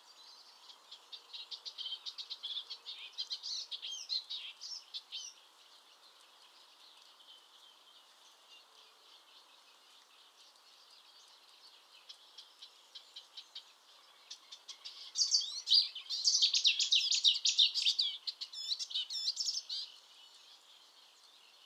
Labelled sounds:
Western Olivaceous Warbler (Iduna opaca)
- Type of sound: song